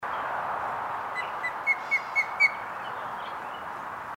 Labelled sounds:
Western Osprey (Pandion haliaetus)
- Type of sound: call
- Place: Jamaica Bay Wildlife Refuge, New York City, United States
- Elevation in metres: 0
- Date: 2014-08-03 11:00
- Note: habitat: shrubs in salt marsh area behaviour: adult near nest on a wooden transmission tower near a road (1ad+1juv seen)